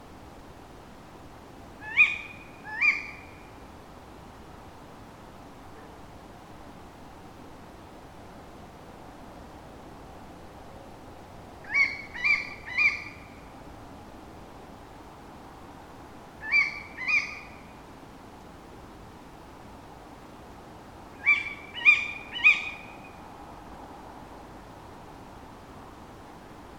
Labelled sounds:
Tawny Owl (Strix aluco)
- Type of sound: call
- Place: Great Britain (near London), Greater London, England, United Kingdom
- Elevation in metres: 70
- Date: 2020-09-11 05:00